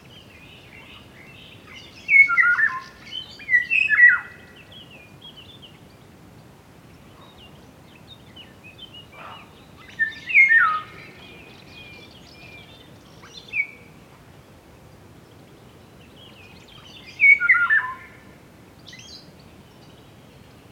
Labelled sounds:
Eurasian Golden Oriole (Oriolus oriolus)
- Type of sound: song